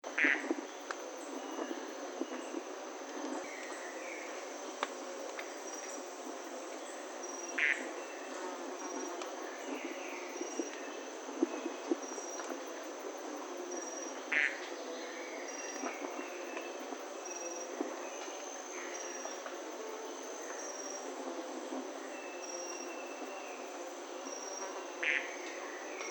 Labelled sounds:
Golden-winged Manakin (Masius chrysopterus)
- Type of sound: call
- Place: Reserva Mangaloma, Pichincha, Ecuador
- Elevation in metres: 850
- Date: 2014-07-06 09:00